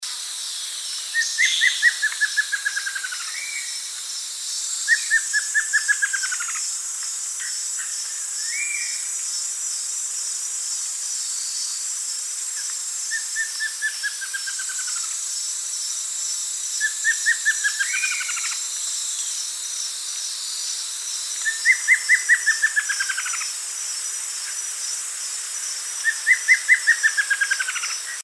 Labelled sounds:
Plain Antvireo (Dysithamnus mentalis)
- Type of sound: song
- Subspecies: emiliae
- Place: Estação Ecológica de Murici, Alagoas, Brazil
- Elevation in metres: 550
- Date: 2004-03-19 11:31